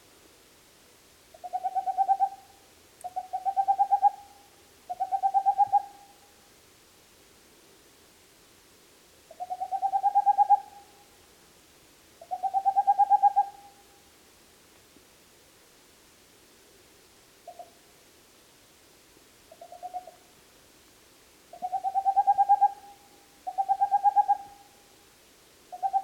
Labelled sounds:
Boreal Owl (Aegolius funereus)
- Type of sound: song